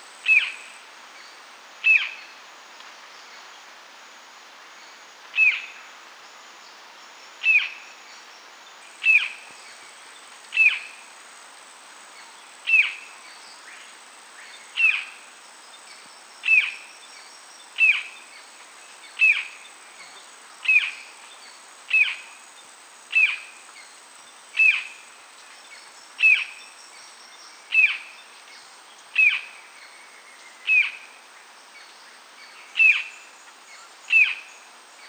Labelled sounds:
White-browed Antbird (Myrmoborus leucophrys)